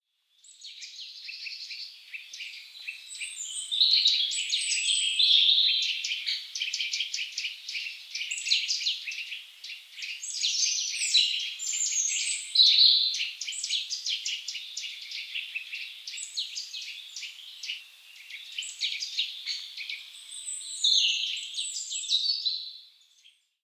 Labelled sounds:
Eurasian Nuthatch (Sitta europaea)
- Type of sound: alarm call
- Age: adult
- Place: Boswachterij Ugchelen, Netherlands
- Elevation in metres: 70
- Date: 2022-05-30 06:39